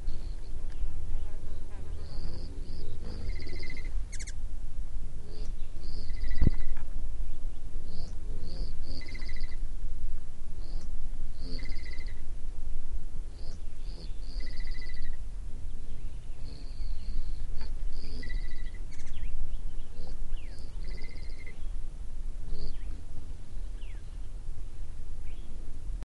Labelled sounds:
Black-chinned Hummingbird (Archilochus alexandri)
- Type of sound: song